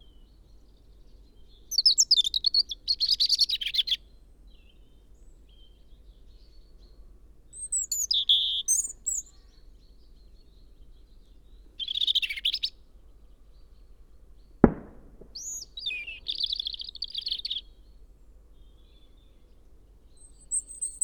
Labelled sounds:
European Robin (Erithacus rubecula)
- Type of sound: song